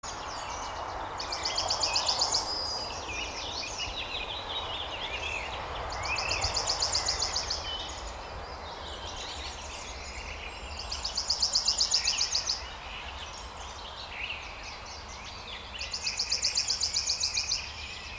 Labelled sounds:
Tree Pipit (Anthus trivialis)
- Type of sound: song, short song
- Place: Laishevskiy rayon, Respublika Tatarstan, Russian Federation
- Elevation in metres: 110
- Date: 2016-05-02 05:00